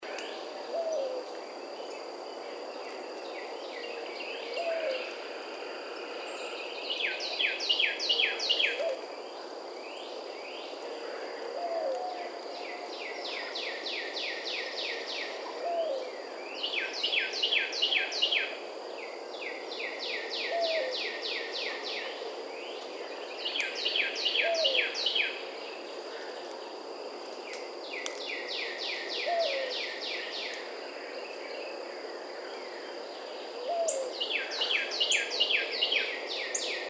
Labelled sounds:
Mourning Dove (Zenaida macroura)
- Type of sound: song
- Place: Farr Park, E Baton Rouge Parish, Louisiana, United States
- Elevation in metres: 20
- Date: 2012-03-25 10:15
- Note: Short song, probably in response to whistled imitation, from a male (same as in XC97361) perched about 3m up in branches of small tree over bayou between suburban neighborhood and wooded park. When giving this vocalization, the bird jutted head forward, bill pointed downward, throat invlated, and pulled wrists away from body, twitching them (and thus the wings) in a strange, jerky manner. I believe this was a display for the female's benefit (she was nearby)